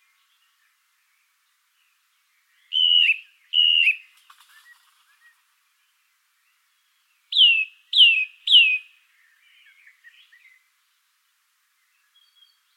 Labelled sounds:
Song Thrush (Turdus philomelos)
- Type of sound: song